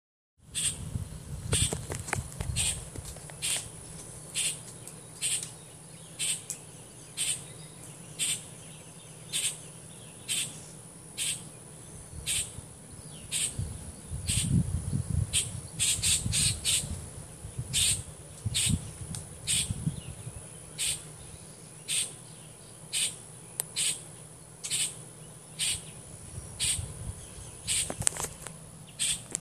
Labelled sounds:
Common Grackle (Quiscalus quiscula)
- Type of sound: call
- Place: South Bay, Palm Beach County, Florida, United States
- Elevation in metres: 0
- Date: 2016-06-04 07:00
- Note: Heard next to sugar field and narrow water canal